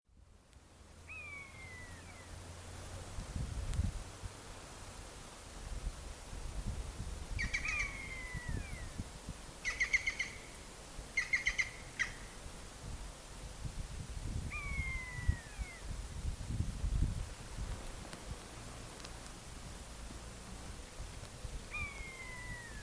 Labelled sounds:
Common Buzzard (Buteo buteo)
- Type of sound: alarm call, call
- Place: Isle of Wight (near Ventnor), Isle of Wight, England, United Kingdom
- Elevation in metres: 170
- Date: 2020-08-04 08:26